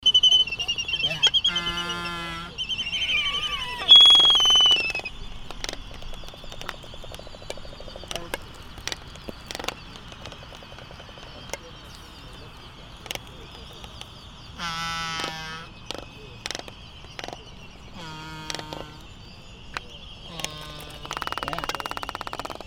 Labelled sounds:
Laysan Albatross (Phoebastria immutabilis)
- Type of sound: call, song
- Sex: female, male
- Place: Sand Island Midway Atoll, United States
- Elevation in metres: 10
- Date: 2012-03-16 19:15
- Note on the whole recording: Laysan albatross group dance ... open mics ... some windblast